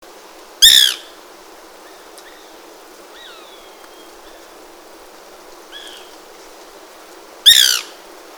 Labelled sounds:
White Woodpecker (Melanerpes candidus)
- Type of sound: call
- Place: Mucuri, Bahia, Brazil
- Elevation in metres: 40
- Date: 2017-04-19 09:00
- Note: FCF2056 - Fonoteca Casa da Floresta